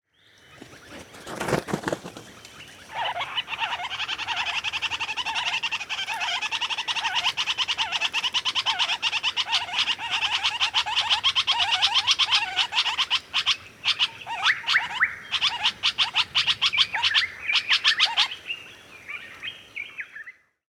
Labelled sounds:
Dark-capped Bulbul (Pycnonotus tricolor)
- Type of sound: call
- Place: Makhado Local Municipality (near Louis Trichardt), Vhembe District Municipality, Limpopo, South Africa
- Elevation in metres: 1100
- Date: 2023-09-02 17:00